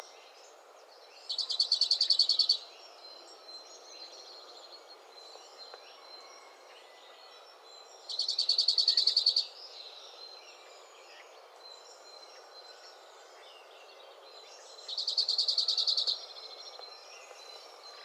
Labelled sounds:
Cirl Bunting (Emberiza cirlus)
- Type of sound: song
- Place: La Bruyère (near Feuguerolles-Bully), Calvados, Normandy, France
- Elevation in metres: 10
- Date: 2024-02-02 10:49